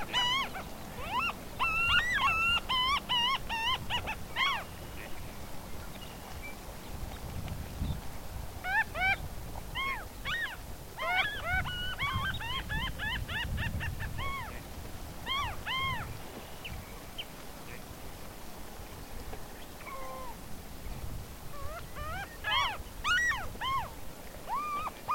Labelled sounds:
Franklin's Gull (Leucophaeus pipixcan)
- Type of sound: call